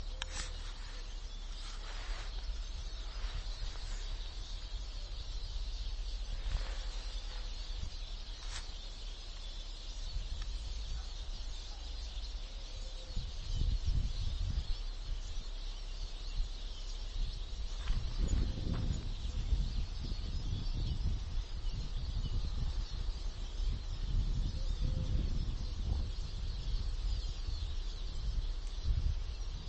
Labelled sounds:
Eurasian Siskin (Spinus spinus)
- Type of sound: call, song
- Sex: female, male
- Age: adult
- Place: Gmina Kęty (near Kęty), Powiat oświęcimski, Małopolskie, Poland
- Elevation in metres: 280
- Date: 2021-03-20 14:25